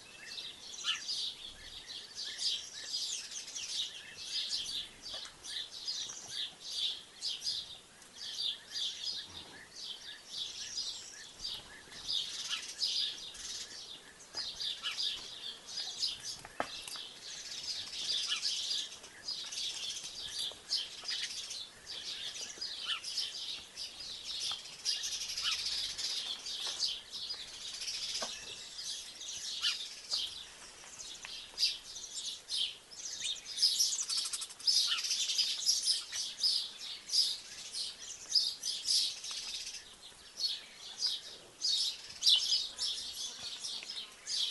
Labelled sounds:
House Sparrow (Passer domesticus)